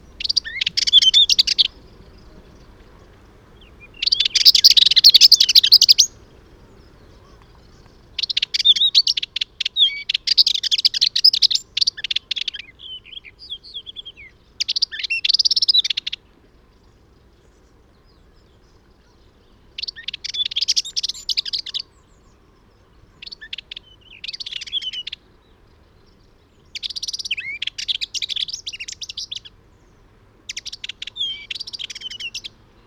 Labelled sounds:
Rüppell's Warbler (Curruca ruppeli)
- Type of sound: song
- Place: Lesvos, Northern Aegean, Egeo, Greece
- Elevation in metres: 20
- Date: 2016-05-28 07:00